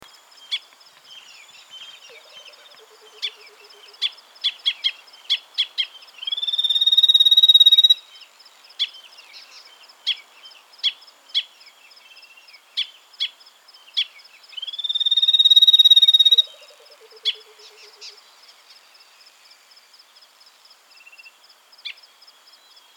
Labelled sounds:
Trilling Cisticola (Cisticola woosnami)
- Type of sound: call, song
- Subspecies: woosnami
- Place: Arusha National Park, Small Momela Lake, Arumeru, Arusha Region, Tanzania
- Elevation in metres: 1400
- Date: 2017-11-09 07:52